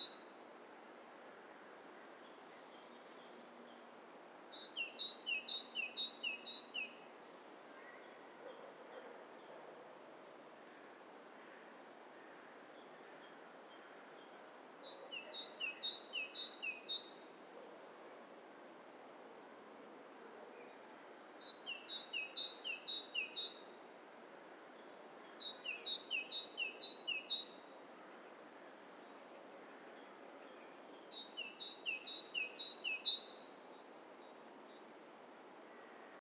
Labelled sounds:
Great Tit (Parus major)
- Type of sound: song